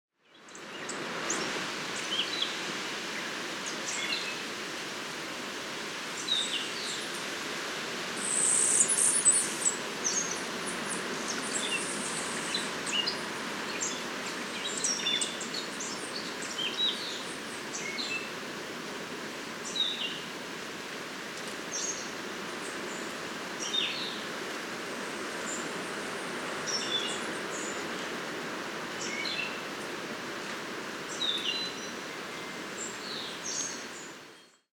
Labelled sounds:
Large-footed Finch (Pezopetes capitalis)
- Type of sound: song
- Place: Sendero los Quetzales (Cerro Punta side), Panama
- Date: 2015-03-02 8:00